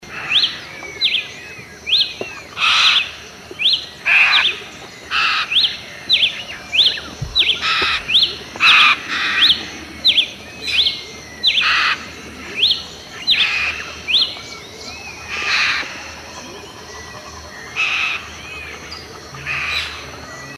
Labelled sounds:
Chestnut-fronted Macaw (Ara severus)
- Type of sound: flight call
- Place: Orellana: Laguna Añangu ('Napo Wildlife Center'), s-bank Río Napo, Ecuador
- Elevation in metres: 230
- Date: 1995-12-12